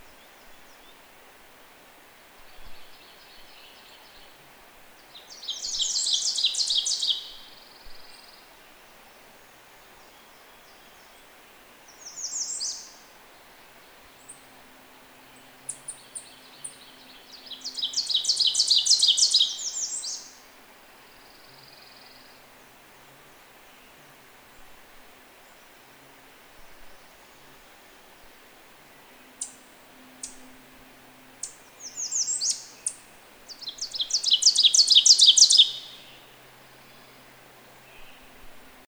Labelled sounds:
American Redstart (Setophaga ruticilla)
- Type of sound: song